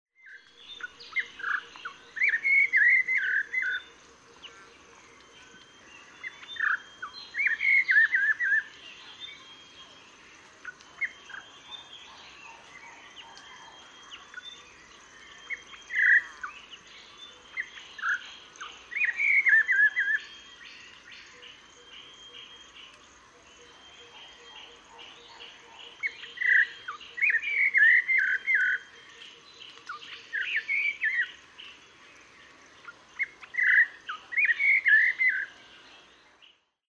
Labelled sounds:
Red-capped Robin-Chat (Cossypha natalensis)
- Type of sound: song
- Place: St Lucia area, Kwazulu-Natal, South Africa
- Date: 2014-11-01 16:00